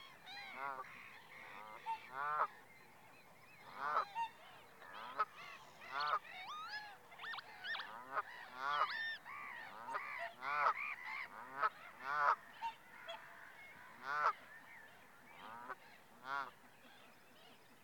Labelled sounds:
Canada Goose (Branta canadensis)
- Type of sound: call
- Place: Frövisjön, Västerås, Sweden
- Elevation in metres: 40
- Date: 2015-05-09 04:40
- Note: Soft calls from a group of birds in the lake